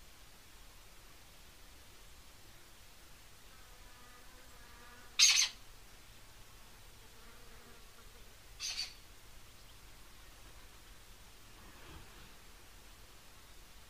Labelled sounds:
Lesser Kestrel (Falco naumanni)